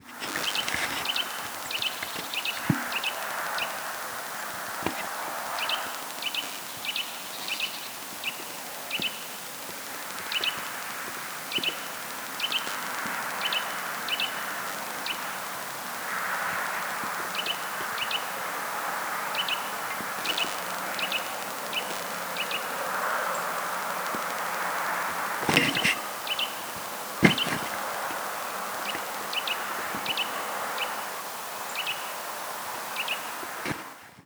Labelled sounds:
Eurasian Nuthatch (Sitta europaea)
- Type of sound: song
- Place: Embalse de Selga de Ordás, León, Castilla y León, Spain
- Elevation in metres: 950
- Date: 2023-01-29 10:30
- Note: HPF 1500 Hz ord 1 Norm -3 dB Cut 25 hundredth of a second because of undeseable touches. Día agradable: Cielo despejado, -1°C, viento N: 5km/h, 70% humedad; presión 1030 hPa